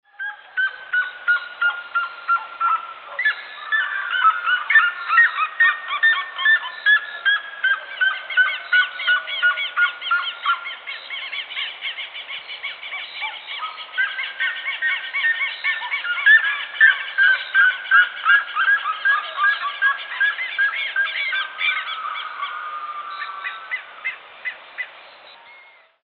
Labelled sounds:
Red-legged Seriema (Cariama cristata)
- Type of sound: song
- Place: Acambuco, Tartagal, Salta, Argentina
- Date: 2005-03-28